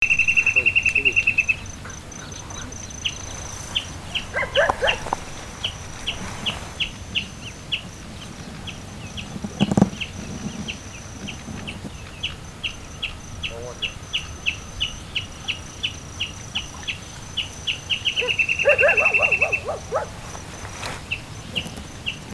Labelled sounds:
Reed Parrotbill (Calamornis heudei)
- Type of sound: song
- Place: “ Near Cixi” Hangzhou Bay Wetlands Centre, China
- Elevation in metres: 3
- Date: 2011-10-05 09:00